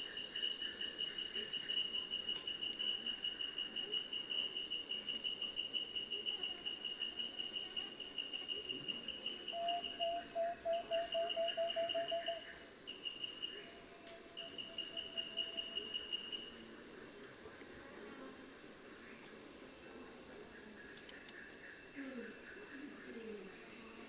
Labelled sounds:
Yellow-spotted Barbet (Buccanodon duchaillui)
- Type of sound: song